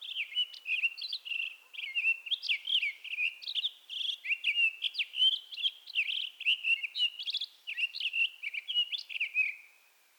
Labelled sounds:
Townsend's Solitaire (Myadestes townsendi)
- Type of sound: song